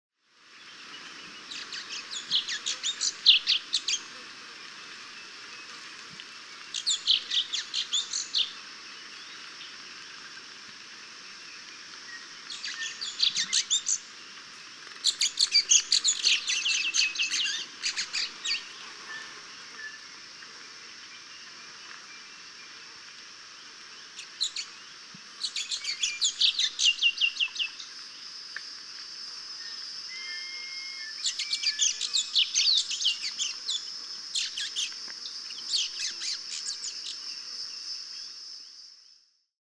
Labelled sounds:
Pale Flycatcher (Melaenornis pallidus)